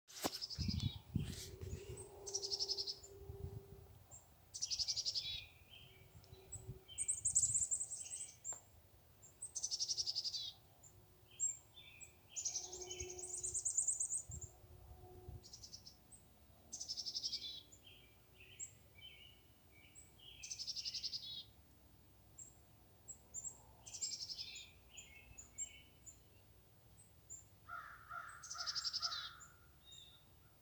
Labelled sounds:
Black-capped Chickadee (Poecile atricapillus)
- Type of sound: call
- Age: adult
- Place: Selwyn (near Ennismore), Peterborough County, Ontario, Canada
- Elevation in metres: 260
- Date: 2020-04-06 09:00
- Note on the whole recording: Two birds calling together